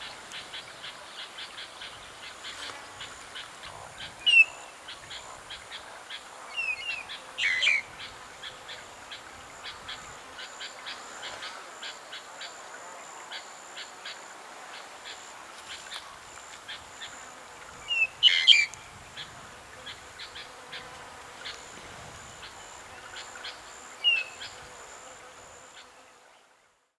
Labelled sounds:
Black-collared Starling (Gracupica nigricollis)
- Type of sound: song